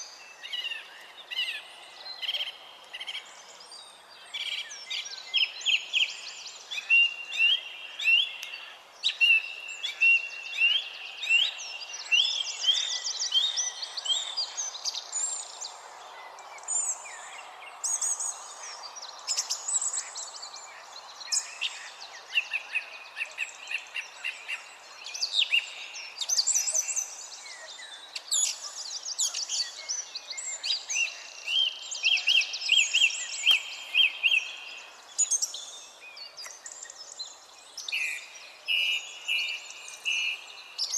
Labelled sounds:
Song Thrush (Turdus philomelos)
- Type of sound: song